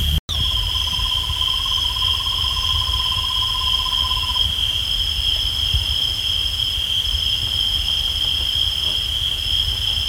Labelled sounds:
Buff-fronted Owl (Aegolius harrisii)
- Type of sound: song